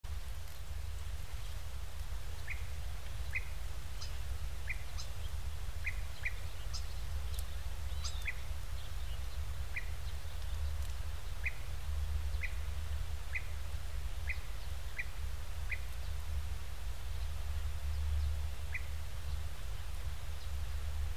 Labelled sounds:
European Bee-eater (Merops apiaster)
- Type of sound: flight call
- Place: arroyo algarbe, hinojos, huelva, andalucía, Spain
- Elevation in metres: 60
- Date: 2017-07-29
- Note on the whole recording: Grabado en un pequeño arroyo tupido de zarzas que divide dos campos de trigo, en este momento en barbecho